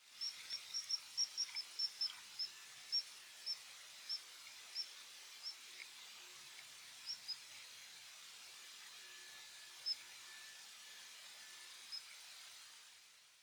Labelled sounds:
Common Kingfisher (Alcedo atthis)
- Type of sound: call
- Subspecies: ispida
- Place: Marais de l'Etournel, Pougny, Ain, France
- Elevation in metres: 340
- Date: 2014-08-04 21:00